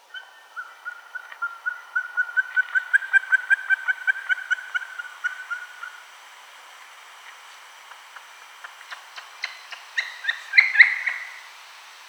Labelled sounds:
Bat Hawk (Macheiramphus alcinus)
- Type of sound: call
- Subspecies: anderssoni
- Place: Greater Tzaneen Local Municipality (near Tzaneen), Mopani District Municipality, Limpopo, South Africa
- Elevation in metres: 900
- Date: 2013-04-15 17:30